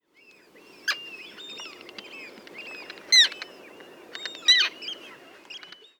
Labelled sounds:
Common Tern (Sterna hirundo)
- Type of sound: alarm call, call, flight call
- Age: adult
- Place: Skjelsviksjøen, Bindal Municipality, Nordland, Norway
- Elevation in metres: 0
- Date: 2021-06-03 19:15